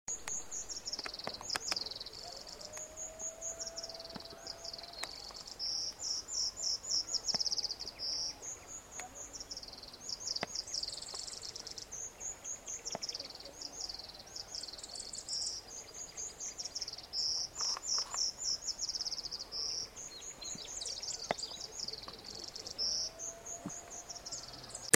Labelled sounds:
Stripe-throated Jery (Neomixis striatigula)
- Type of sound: song
- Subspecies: pallidior
- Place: Parc Mosa, Mangily, Ifaty, Toliara II, Toliara, Madagascar
- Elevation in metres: 20
- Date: 2013-11-18 06:30
- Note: Singing atop a Didieria, this song is totally different to the birds at Ranomafana and Andisibe; If you split Subdesert Brush-warbler on the basis of song then Subdesert Jery might be in order!